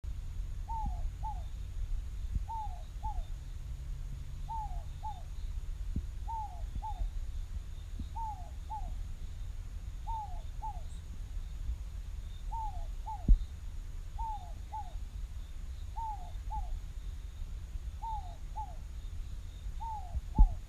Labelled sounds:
Inca Dove (Columbina inca)
- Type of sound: song
- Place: Provincia de Puntarenas, Costa Rica
- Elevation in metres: 240
- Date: 2017-09-17 08:30